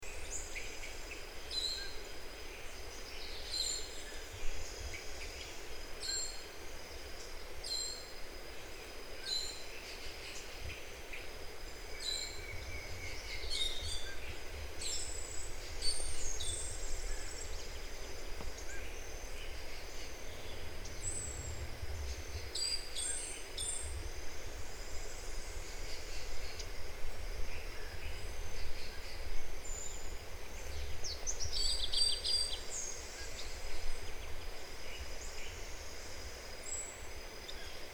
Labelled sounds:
Blacksmith Thrush (Turdus subalaris)
- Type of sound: song
- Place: Forestal Belga (Cruce Caballero), San Pedro, Misiones, Argentina
- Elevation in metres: 420
- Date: 2019-10-19 10:00